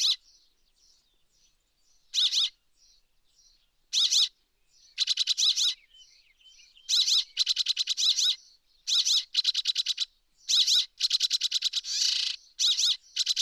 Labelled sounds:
Rock Sparrow (Petronia petronia)
- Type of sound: song